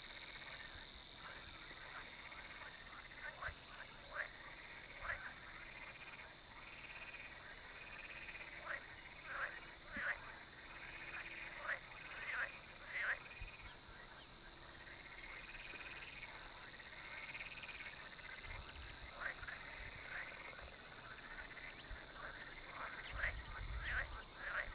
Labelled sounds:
Baillon's Crake (Zapornia pusilla)
- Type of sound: song